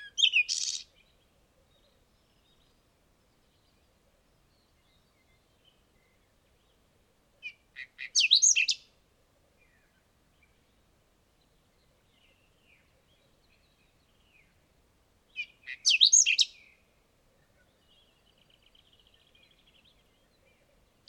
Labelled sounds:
Whinchat (Saxicola rubetra)
- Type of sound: song